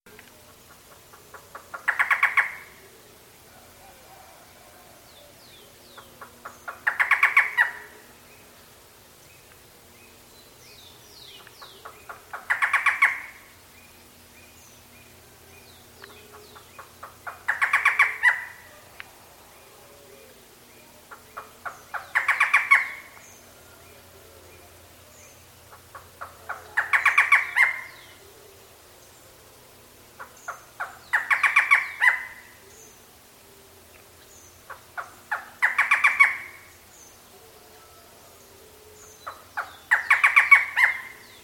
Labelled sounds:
Barred Forest Falcon (Micrastur ruficollis)
- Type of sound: song
- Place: Campo Largo, Campo Largo, Parana, Brazil
- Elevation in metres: 950
- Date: 2013-10-20 08:30